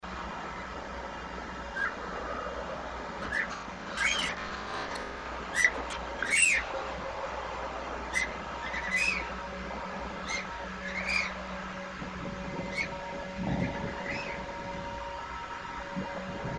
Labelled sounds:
Black-and-white Hawk-Eagle (Spizaetus melanoleucus)
- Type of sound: flight call
- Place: Rio Grande do Sul, Brazil
- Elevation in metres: 200
- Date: 2010-06-26 11:30
- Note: There were two birds flying, without significant difference in size between them, and no interaction beyond this vocalization